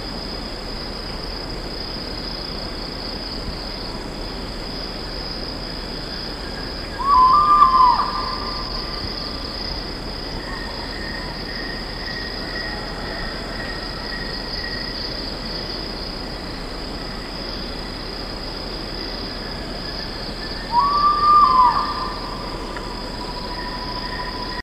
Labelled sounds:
Spot-bellied Eagle-Owl (Bubo nipalensis)
- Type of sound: m (valley bottom) call